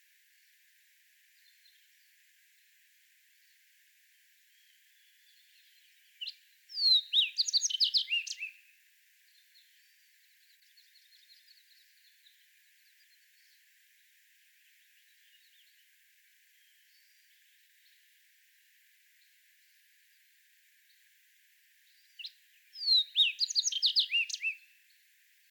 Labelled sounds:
Thick-billed Fox Sparrow (Passerella megarhyncha)
- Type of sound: song